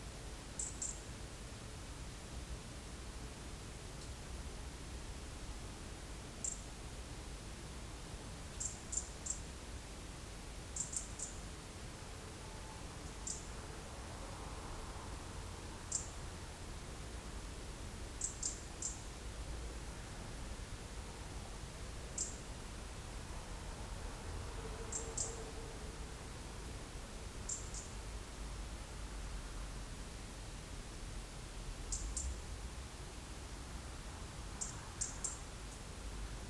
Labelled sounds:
European Robin (Erithacus rubecula)
- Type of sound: call
- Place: Leno, Provincia di Brescia, Lombardia, Italy
- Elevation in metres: 70
- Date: 2021-09-21 04:00